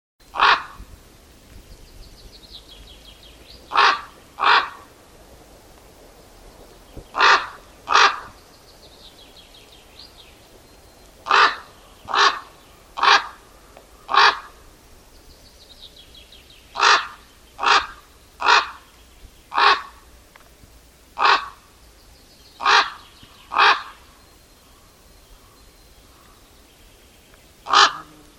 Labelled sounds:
Northern Raven (Corvus corax)
- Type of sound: call
- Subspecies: laurencei
- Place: Kozi moghili, Strelcha, Pazardzhik Province, Bulgaria
- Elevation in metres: 650
- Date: 2015-05-27 11:16